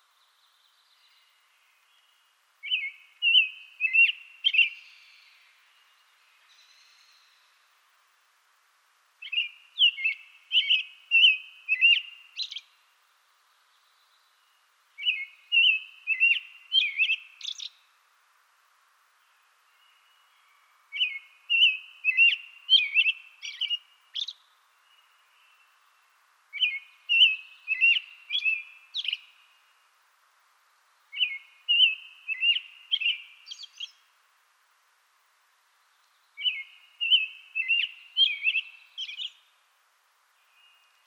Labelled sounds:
American Robin (Turdus migratorius)
- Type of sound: song